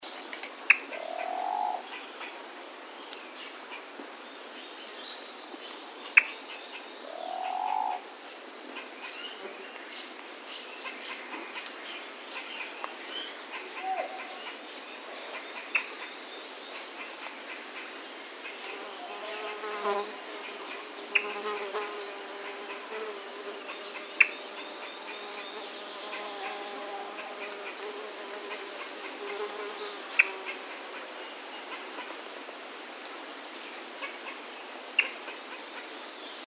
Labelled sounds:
Rusty-fronted Tody-Flycatcher (Poecilotriccus latirostris)
- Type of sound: call
- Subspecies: latirostris
- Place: Villa Rica area, Pasco, Peru
- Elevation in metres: 1500
- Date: 2008-05-05 10:32
- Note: In a shade coffee plantantion. Very high record